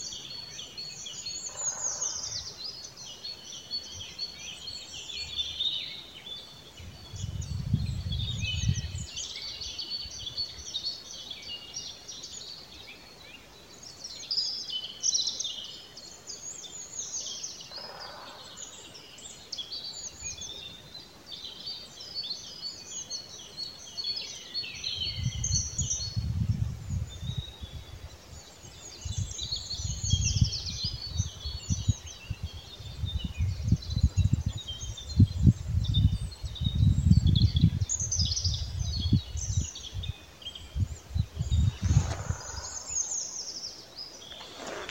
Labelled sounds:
Eurasian Treecreeper (Certhia familiaris)
- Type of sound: song
- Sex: male
- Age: adult
- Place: Zadubravlje, Općina Garčin, Brod-Posavina County, Croatia
- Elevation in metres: 90
- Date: 2022-04-06 11:30
- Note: deciduous oak forest; sharing habitat with Certhia brachydactyla which is the dominant species; same bird as XC713527